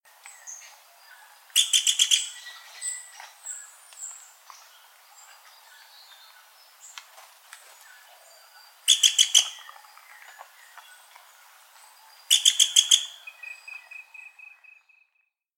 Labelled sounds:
Scale-crested Pygmy Tyrant (Lophotriccus pileatus)
- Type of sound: call
- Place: Septimo Paraiso, Mindo, Pichincha, Ecuador
- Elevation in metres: 1400
- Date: 2017-09-23 08:30